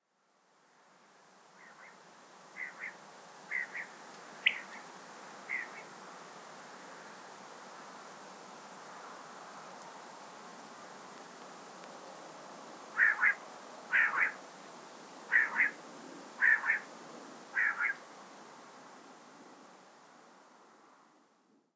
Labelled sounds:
Common Quail (Coturnix coturnix)
- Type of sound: flight call, nocturnal flight call
- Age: adult
- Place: Ida Gerhard, Netherlands
- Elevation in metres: 10
- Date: 2022-06-01 01:47